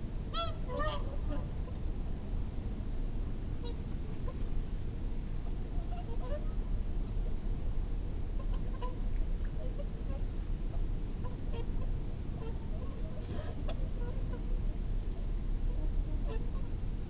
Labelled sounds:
Whooper Swan (Cygnus cygnus)